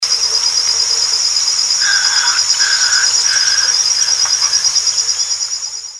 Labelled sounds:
Little Blue Heron (Egretta caerulea)
- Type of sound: Calls on landing
- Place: Baía de Guaratuba, SC, Brazil
- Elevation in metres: 10
- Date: 2002-08-28 09:19
- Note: Reed bed, c. 10 km inland from mouth of bay